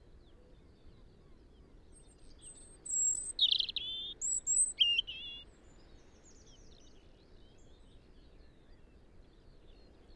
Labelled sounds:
European Robin (Erithacus rubecula)
- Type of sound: song